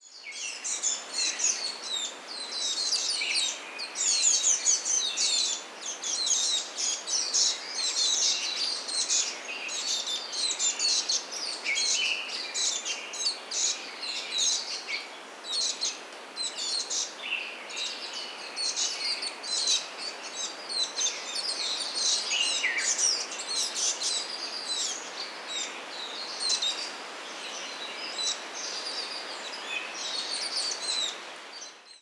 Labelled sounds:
Reunion Grey White-eye (Zosterops borbonicus)
- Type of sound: call
- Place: Forêt de Mare Longue, Saint-Philippe, Reunion Island, France
- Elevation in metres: 60
- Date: 2017-09-27 15:00
- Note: Calls from a small party. Same birds as XC462788. High-pass filtered (1000Hz, 6dB)